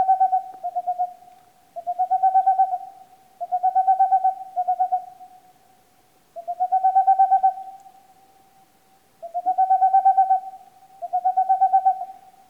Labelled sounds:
Boreal Owl (Aegolius funereus)
- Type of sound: song